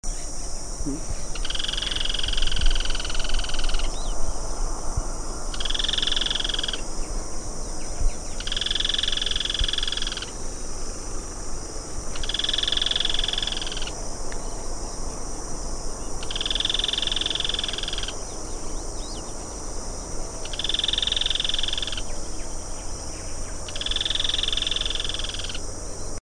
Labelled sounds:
Yellow-chinned Spinetail (Certhiaxis cinnamomeus)
- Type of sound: song
- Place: Maynas, Loreto, Peru
- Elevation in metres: 80
- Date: 2016-08-08 07:30
- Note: Se grabó a la especie cerca a la orilla de una pequeña cocha, que se conecta con el río Nanay. El habitat fue orilla de cocha con algunas especies de hierbas y Cecropias en los alrededores. La grabación del presente canto fue sin el uso de play back, pero despues se usó el llamado para identificar mejor a la especie y esta respondió de manera inmediata, acercandose mucho al observador, lo que nos permitió observarla muy bien a detalle y fotografiarla. El día era muy soleado